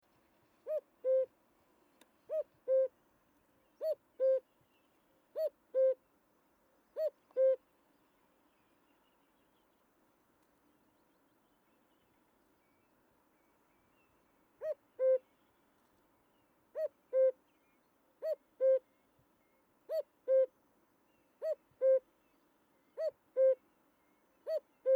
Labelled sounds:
Common Cuckoo (Cuculus canorus)
- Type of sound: call
- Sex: male
- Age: adult
- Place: Folldal kommune, Innlandet, Norway
- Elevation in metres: 1000
- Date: 2020-06-07 17:50